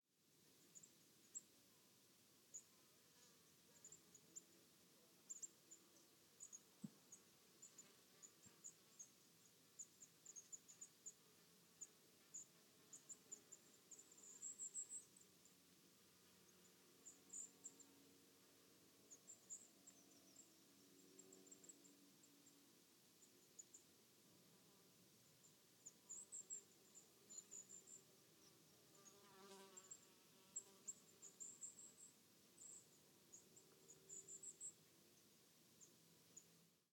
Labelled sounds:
Common Firecrest (Regulus ignicapilla)
- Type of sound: call
- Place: Baix Camp (near Les Irles), Tarragona, Catalunya, Spain
- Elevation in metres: 800
- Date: 2022-09-18 10:00
- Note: Flock of at least 3 birds